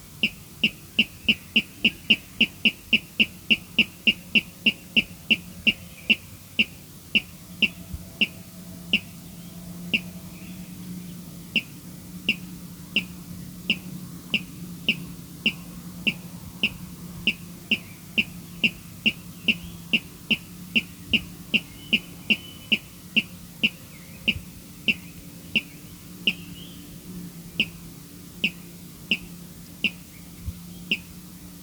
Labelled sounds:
Water Rail (Rallus aquaticus)
- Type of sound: song